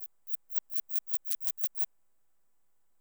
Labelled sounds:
Sickle-bearing Bush-cricket (Phaneroptera falcata)
- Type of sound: calling song
- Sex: male
- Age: adult
- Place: Venlo, Raaijweide, Netherlands
- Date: 2018-09-08 21:40
- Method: studio recording